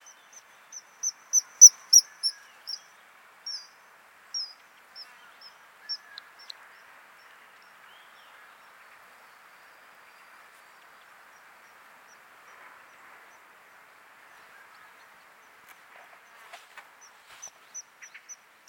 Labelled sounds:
Common Kingfisher (Alcedo atthis)
- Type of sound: call
- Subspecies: bengalensis
- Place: West Daejeon, South Korea
- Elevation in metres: 60
- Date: 2013-05-11 09:15